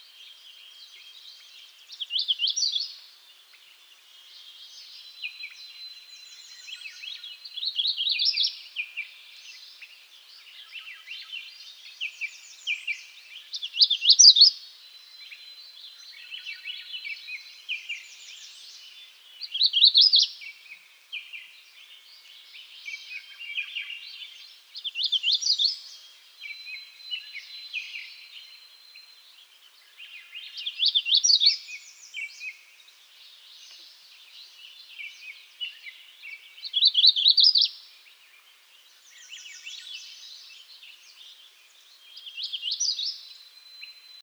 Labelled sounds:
Magnolia Warbler (Setophaga magnolia)
- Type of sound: song